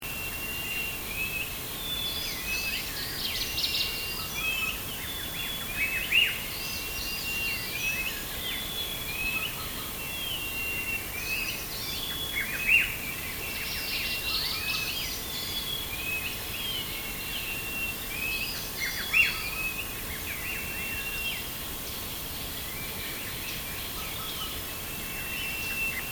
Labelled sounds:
Winifred's Warbler (Scepomycter winifredae)
- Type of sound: duet, song
- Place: Kimhandu Hill, Sinzine camp, Uluguru South F.R, Morogoro Region, Tanzania
- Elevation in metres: 1710
- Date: 1993-11-05 05:58